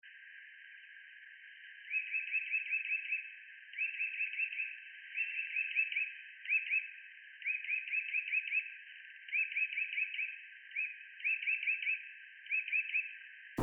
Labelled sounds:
Eurasian Nuthatch (Sitta europaea)
- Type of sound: call
- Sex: male
- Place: Cheboksary, gorod Cheboksary, Республика Чувашская - Чувашия, Russian Federation
- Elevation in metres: 190
- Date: 2014-03-22 11:30